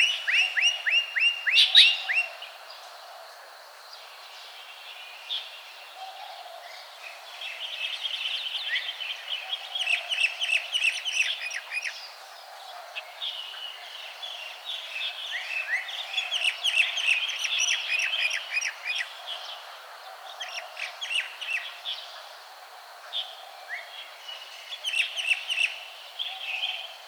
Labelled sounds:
Crested Myna (Acridotheres cristatellus)
- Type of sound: call, song
- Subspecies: cristatellus
- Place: Tianlin Community, Shanghai, China
- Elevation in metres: 10
- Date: 2020-10-12 07:00